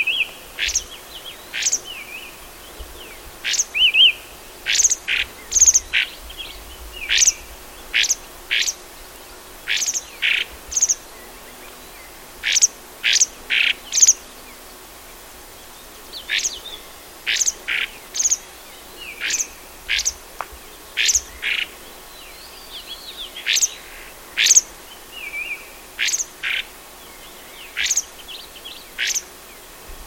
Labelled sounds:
Elliot's Laughingthrush (Trochalopteron elliotii)